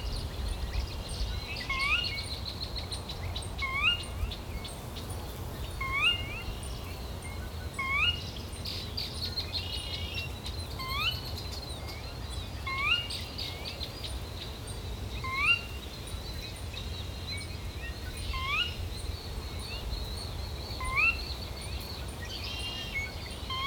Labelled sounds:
Sora (Porzana carolina)
- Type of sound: song